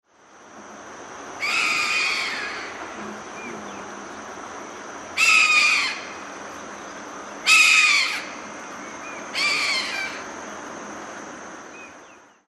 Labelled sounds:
Black Caracara (Daptrius ater)
- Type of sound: song
- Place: Tundayme (Valle del Quimi), El Pangui, Zamora Chinchipe, Ecuador
- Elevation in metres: 1000
- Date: 2021-06-14 07:30